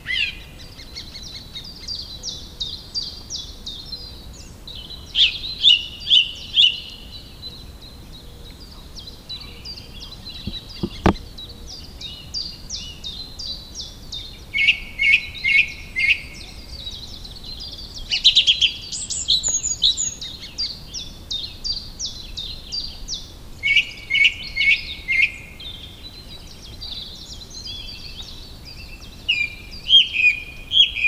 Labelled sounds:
Song Thrush (Turdus philomelos)
- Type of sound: song
- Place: Biscarrosse, Landes, Aquitaine, France
- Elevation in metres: 20
- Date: 2015-04-03 10:30
- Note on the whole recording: The Song Thrush was singing loudly at tree top above a canal between two lakes. A second thrush can be heard in the adjacent territory, about 150 metres away. About the woodpeckers, Picus viridis was calling (laughing call) and Dendrocopos minor was drumming behind us. The Common Cuckoo has arrived some days ago and we can hear it every day. The "water noise" was made by a fish